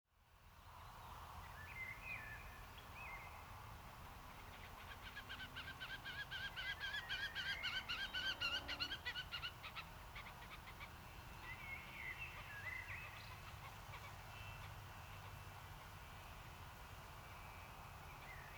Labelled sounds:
Horned Grebe (Podiceps auritus)
- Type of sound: call, duet
- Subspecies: auritus
- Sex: female, male
- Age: adult
- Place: Nyköping Municipality, Södermanlands län, Sweden
- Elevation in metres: 20
- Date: 2022-06-11